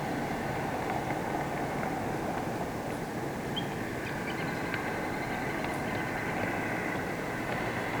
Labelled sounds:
Little Grebe (Tachybaptus ruficollis)
- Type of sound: nocturnal flight call
- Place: Moeskroen, Henegouwen, Waals Gewest, Belgium
- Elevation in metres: 30
- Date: 2020-04-26 22:30